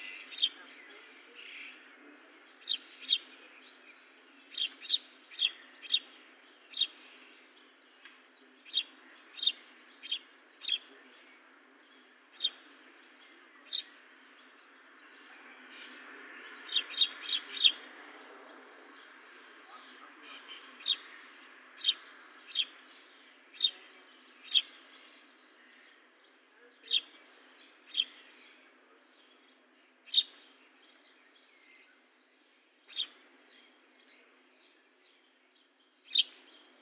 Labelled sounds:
House Sparrow (Passer domesticus)